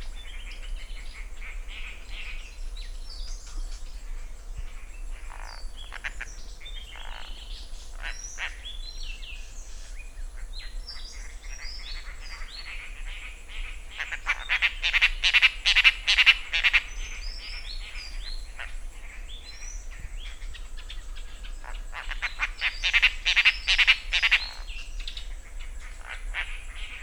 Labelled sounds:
Broad-billed Roller (Eurystomus glaucurus)
- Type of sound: song